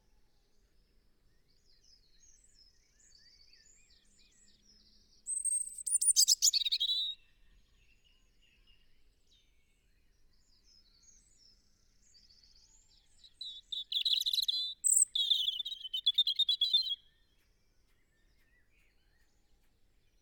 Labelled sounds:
European Robin (Erithacus rubecula)
- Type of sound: song